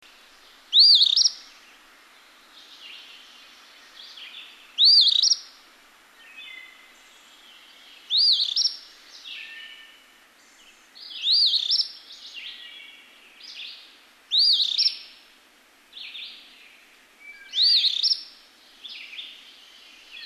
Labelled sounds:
Eastern Phoebe (Sayornis phoebe)
- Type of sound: song
- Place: Exeter, Washington, Rhode Island, United States
- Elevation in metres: 100
- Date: 2012-05-17 06:34